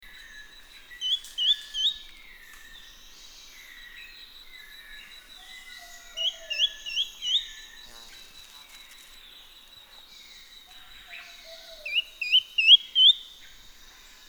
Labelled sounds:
Grey-throated Leaftosser (Sclerurus albigularis)
- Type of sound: song
- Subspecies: zamorae
- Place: Wildsumaco, 5km NW Guagua Sumaco, Napo, Ecuador
- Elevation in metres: 1300
- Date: 2011-01-27 06:30
- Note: natural vocalization; more agitated song from the same bird as XC72494 as I walked towards it